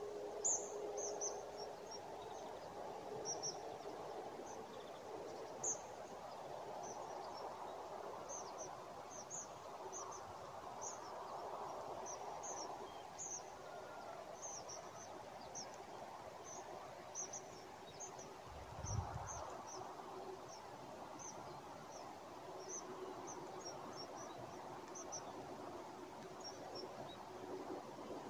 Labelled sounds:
Tree Pipit (Anthus trivialis)
- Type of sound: flight call
- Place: Kupina, Općina Oprisavci, Brodsko-posavska županija, Croatia
- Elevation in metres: 80
- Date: 2021-08-25 11:30
- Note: Three birds flying over